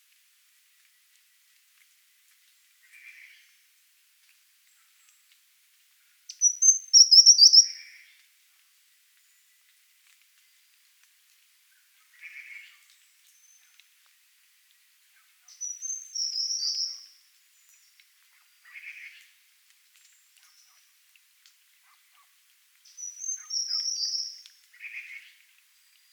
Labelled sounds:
Taiwan Cupwing (Pnoepyga formosana)
- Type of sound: song